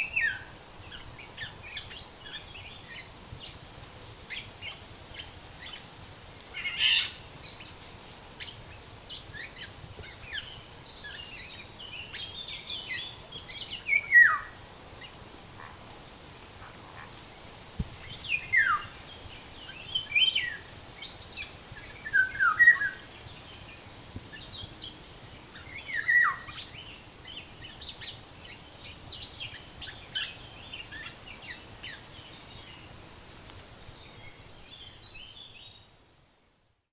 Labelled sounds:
Eurasian Golden Oriole (Oriolus oriolus)